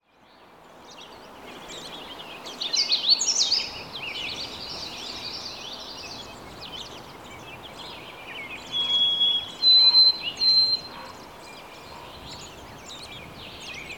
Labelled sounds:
Canada Warbler (Cardellina canadensis)
- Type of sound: song
- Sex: male
- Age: adult
- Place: MacKinnon Rd South, Canada
- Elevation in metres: 30
- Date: 2020-06-04 08:52